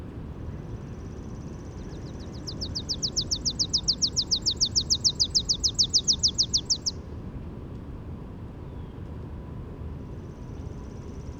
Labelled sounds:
Chipping Sparrow (Spizella passerina)
- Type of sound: call, song
- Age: adult
- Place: Parc La Fontaine, Montréal, Québec, Canada
- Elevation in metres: 50
- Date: 2023-06-23 06:30
- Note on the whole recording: Singing from high up in a tree. Note the (unusual?) high pitched note at around 15 seconds into the recording, presumably given from the sparrow as it was the only bird in the tree to my knowledge. No filters applied, normalized to -3dB